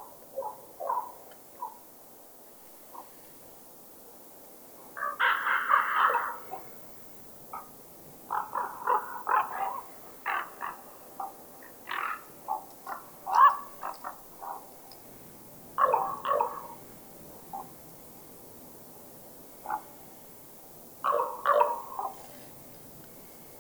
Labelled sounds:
Northern Raven (Corvus corax)